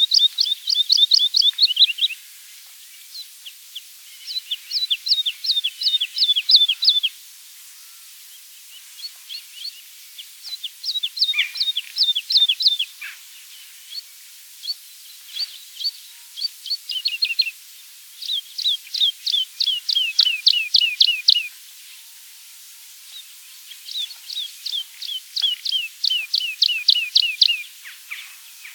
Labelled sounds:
Woodlark (Lullula arborea)
- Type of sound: song